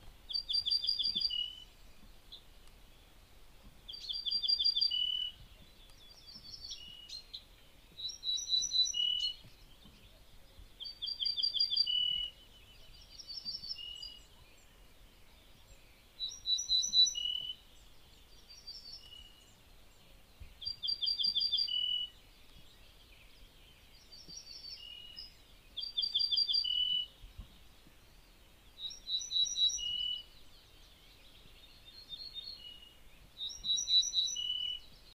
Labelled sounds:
Ortolan Bunting (Emberiza hortulana)
- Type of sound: song
- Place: Gmina Żytno (near Ewina), Radomsko County, Łódź Voivodeship, Poland
- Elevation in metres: 240
- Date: 2019-05-19 06:00